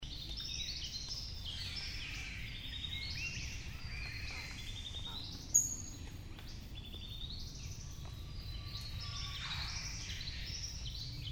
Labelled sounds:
Spotted Catbird (Ailuroedus maculosus)
- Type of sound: call
- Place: East Barron, Tablelands Regional, Queensland, Australia
- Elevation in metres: 750
- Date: 2010-10-07 07:30
- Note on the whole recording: There are high pitched calls at 5 sec , 20 sec and so on. In the wooded area of the Curtain Fig Tree NP near Yungabarra